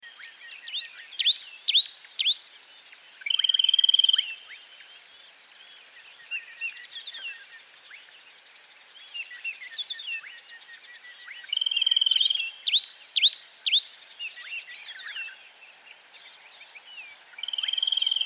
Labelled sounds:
Golden-breasted Bunting (Emberiza flaviventris)
- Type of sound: song
- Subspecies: kalaharica
- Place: Road past Engikaret, Monduli, Arusha Region, Tanzania
- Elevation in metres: 1400
- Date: 2017-11-12 07:32